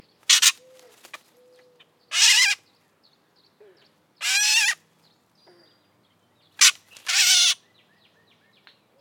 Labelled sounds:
Grey Catbird (Dumetella carolinensis)
- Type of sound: call
- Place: Manomet Bird Observatory, Manomet, Plymouth County, Massachusetts, United States
- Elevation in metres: 20
- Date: 2010-05-21
- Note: Recording of a bird in a mist net